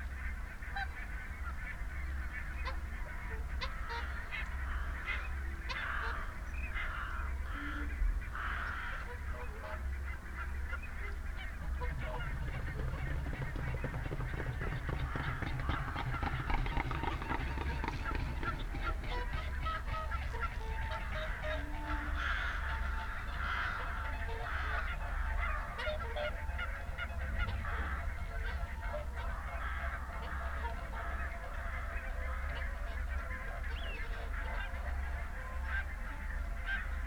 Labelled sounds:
Rook (Corvus frugilegus)